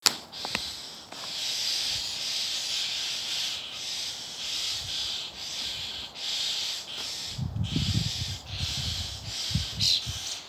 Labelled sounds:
Common Starling (Sturnus vulgaris)
- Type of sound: alarm call
- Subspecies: vulgaris
- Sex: female, male
- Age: adult
- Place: Brentford, Greater London, England, United Kingdom
- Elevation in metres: 10
- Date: 2023-06-04 08:08
- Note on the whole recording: mobbing calls directed at cat from flock of starlings that had been feeding on the ground (footpath and road); the cat's attack was unsuccessful and birds retreated to nearby tree to begin mobbing